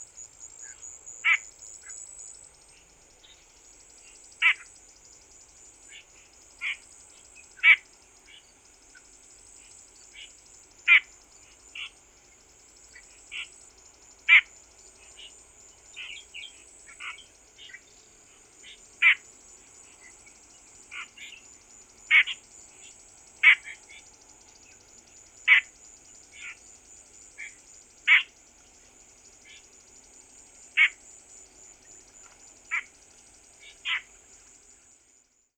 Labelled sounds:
Clamorous Reed Warbler (Acrocephalus stentoreus)
- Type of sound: call
- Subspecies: brunnescens
- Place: Ash Sharqiyah South Governorate, Oman
- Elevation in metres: 10
- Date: 2018-11-12 17:20
- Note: differents birds calling in reed bed before sunset